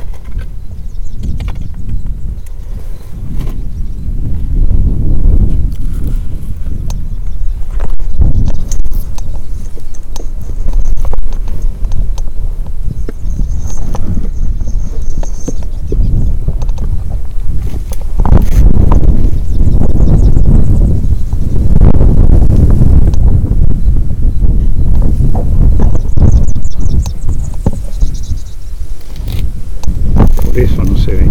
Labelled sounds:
Greater Yellow Finch (Sicalis auriventris)
- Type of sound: song